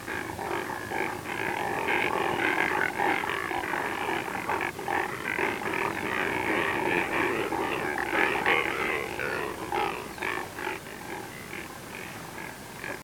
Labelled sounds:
Neotropic Cormorant (Nannopterum brasilianum)
- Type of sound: call